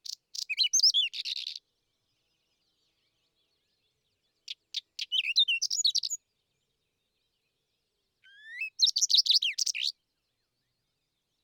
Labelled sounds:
Whinchat (Saxicola rubetra)